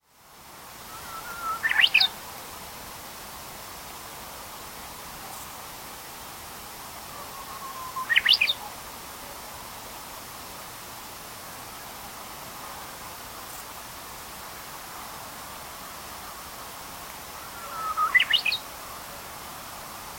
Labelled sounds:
Manchurian Bush Warbler (Horornis canturians)
- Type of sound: song
- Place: West Daejeon, South Korea
- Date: 2011-05-01 10:01